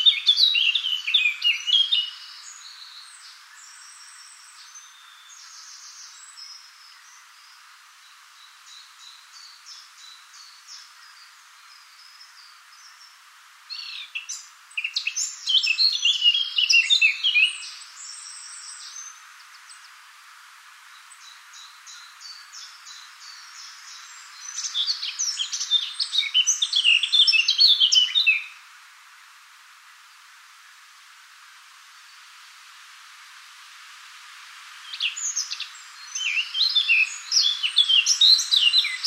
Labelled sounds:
Eurasian Blackcap (Sylvia atricapilla)
- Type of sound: song